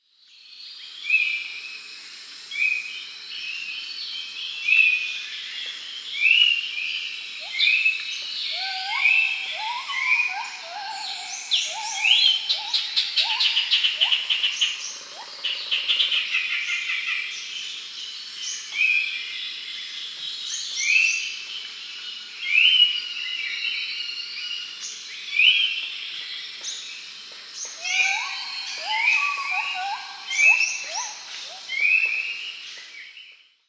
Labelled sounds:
Ochraceous Bulbul (Alophoixus ochraceus)
- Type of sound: call
- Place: Sri Phang Nga National Park, Khura Buri, Chang Wat Phang-nga, Thailand
- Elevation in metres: 70
- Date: 2016-04-14 07:30
- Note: Whistled calls